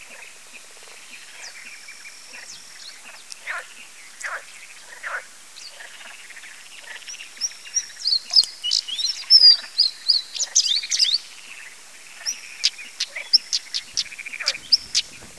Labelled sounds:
European Stonechat (Saxicola rubicola)
- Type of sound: alarm call, song
- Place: Parc naturel régional de Médoc (near Lacanau), Gironde, Nouvelle-Aquitaine, France
- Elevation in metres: 10
- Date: 2023-05-22 05:30
- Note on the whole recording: Enregistrement automatique nocturne pour le suivi d'espèces en reproduction Egalisation qui met en valeur les fréquences de 125 à 8000 hz Habitat ouvert marécageux: Cladiaie avec bosquets de Saules – Météo calme